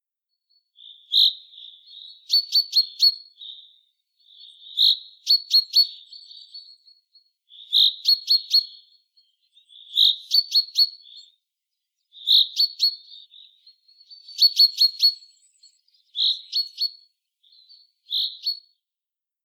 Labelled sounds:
Common Chaffinch (Fringilla coelebs)
- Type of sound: call
- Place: Büllingen, Liège, Wallonne, Belgium
- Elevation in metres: 600
- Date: 2015-04-19 15:53